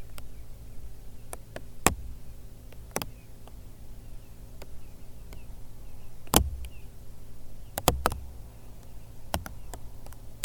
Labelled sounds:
Ruddy Turnstone (Arenaria interpres)